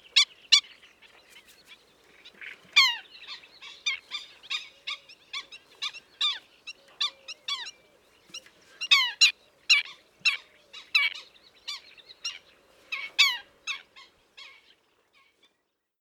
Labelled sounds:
Black-winged Stilt (Himantopus himantopus)